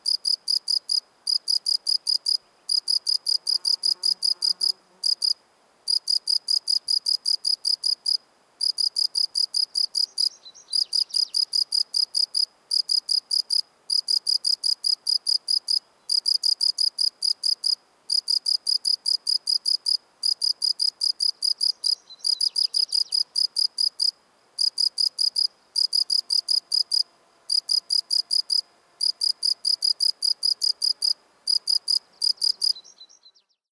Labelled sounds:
Field Cricket (Gryllus campestris)
- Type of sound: calling song